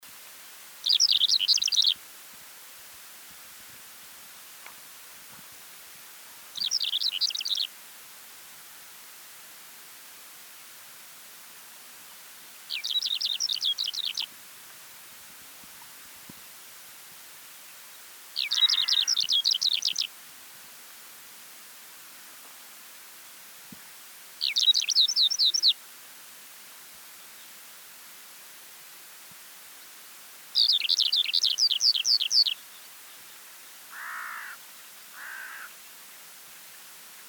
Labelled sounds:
Asian Short-toed Lark (Alaudala cheleensis)
- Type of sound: flight call
- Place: Elsen Tasarkhai wetland, Tariat, Arkhangai, Mongolia
- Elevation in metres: 2100
- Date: 2018-06-18 07:35